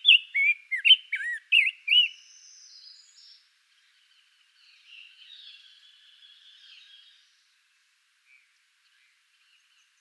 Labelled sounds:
Black-headed Grosbeak (Pheucticus melanocephalus)
- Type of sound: song